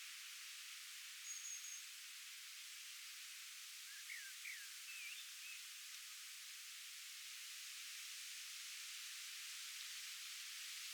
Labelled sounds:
Long-tailed Tit (Aegithalos caudatus)
- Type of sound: call